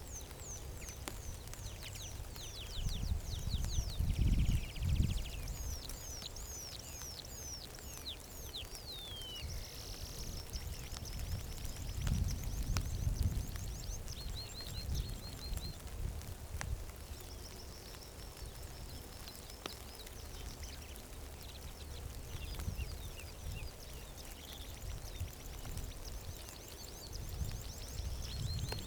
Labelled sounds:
Red-throated Pipit (Anthus cervinus)